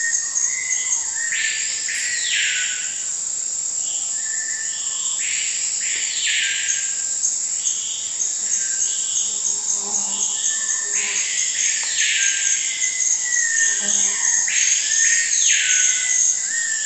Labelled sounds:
Screaming Piha (Lipaugus vociferans)
- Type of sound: song
- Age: adult
- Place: Camp Bonaventure, French Guiana
- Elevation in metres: 60
- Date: 2023-01-21